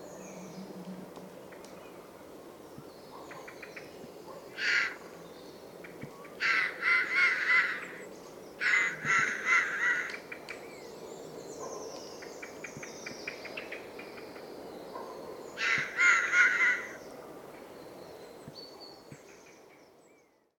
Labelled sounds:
Eurasian Jay (Garrulus glandarius)
- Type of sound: call